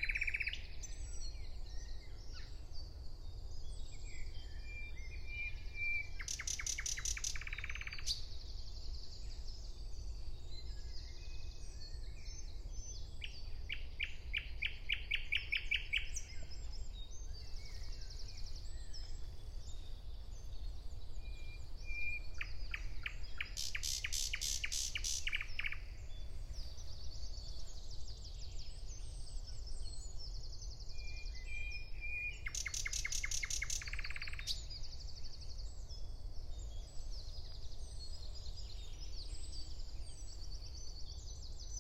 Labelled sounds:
Thrush Nightingale (Luscinia luscinia)
- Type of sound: song